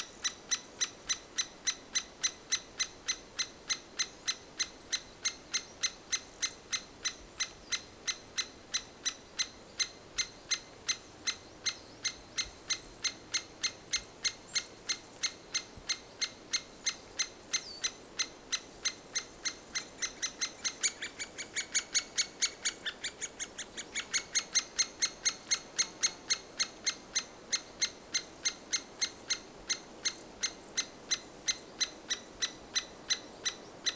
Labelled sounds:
Great Spotted Woodpecker (Dendrocopos major)
- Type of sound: begging call